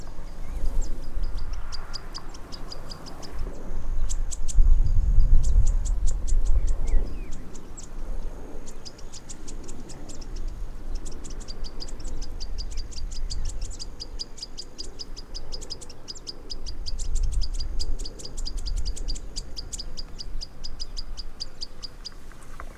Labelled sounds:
Zitting Cisticola (Cisticola juncidis)
- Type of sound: call
- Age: adult, juvenile
- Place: Vasche di Maccarese, Città Metropolitana di Roma, Lazio, Italy
- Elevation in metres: 0
- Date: 2021-07-14 08:30
- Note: Two birds calling excitedly from the top of nearby grass-stems. Most calls from a perch, some in flight